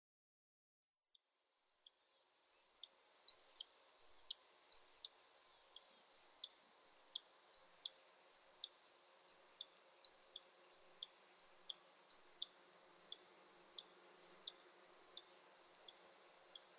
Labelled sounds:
Common Sandpiper (Actitis hypoleucos)
- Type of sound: call
- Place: Stange, Hedmark, Norway
- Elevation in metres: 140
- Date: 2013-07-14 10:30